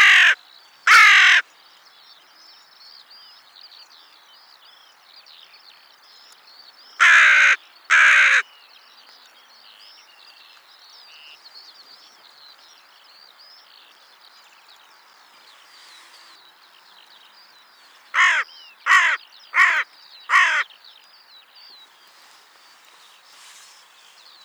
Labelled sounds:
Hooded Crow (Corvus cornix)
- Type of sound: call